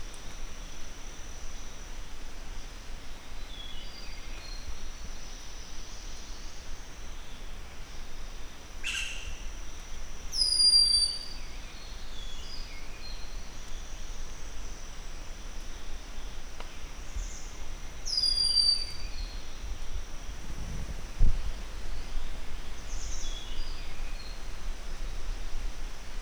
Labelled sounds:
Malayan Whistling Thrush (Myophonus robinsoni)
- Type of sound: call